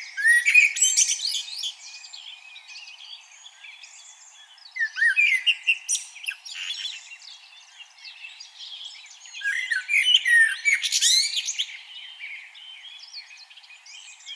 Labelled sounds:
Common Blackbird (Turdus merula)
- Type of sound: song